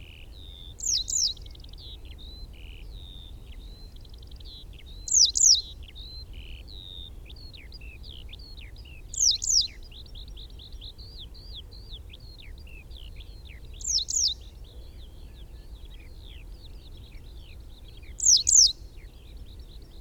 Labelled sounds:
Western Yellow Wagtail (Motacilla flava)
- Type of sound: call